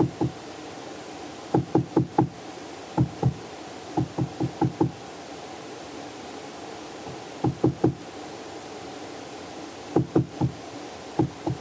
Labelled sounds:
Black Woodpecker (Dryocopus martius)
- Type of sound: drumming